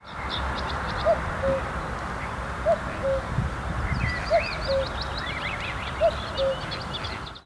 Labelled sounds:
Common Cuckoo (Cuculus canorus)
- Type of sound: call
- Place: Amsterdam, Amsterdam, Noord-Holland, Netherlands
- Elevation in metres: 0
- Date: 2021-05-10 19:42